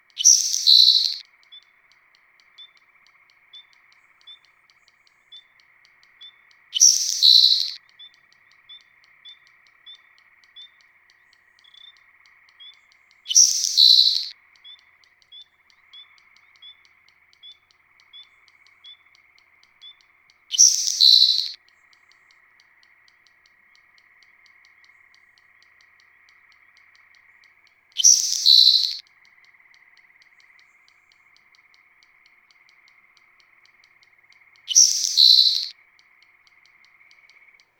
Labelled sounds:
Nelson's Sparrow (Ammospiza nelsoni)
- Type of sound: song